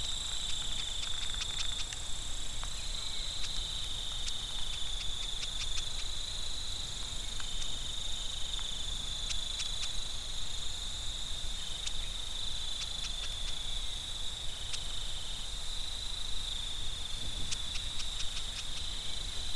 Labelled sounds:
Lesser Grass Finch (Emberizoides ypiranganus)
- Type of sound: call